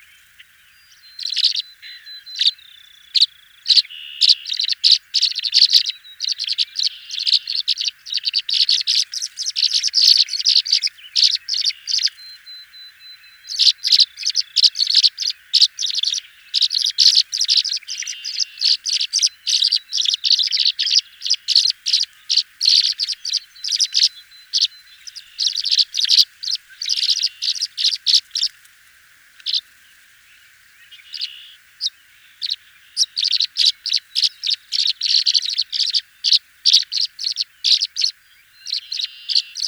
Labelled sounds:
Tree Swallow (Tachycineta bicolor)
- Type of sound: song